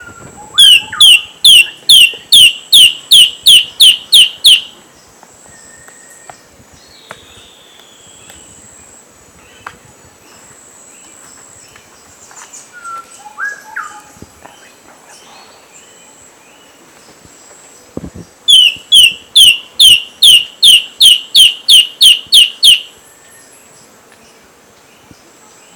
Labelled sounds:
Bare-crowned Antbird (Gymnocichla nudiceps)
- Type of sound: song
- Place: Puerto Boyacá, Boyaca, Colombia
- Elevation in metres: 190
- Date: 2021-12-10 08:00